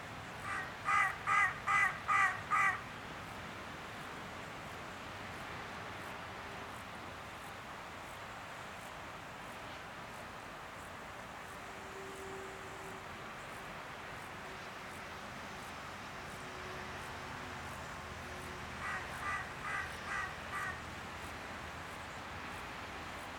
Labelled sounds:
Carrion Crow (Corvus corone)
- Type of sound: call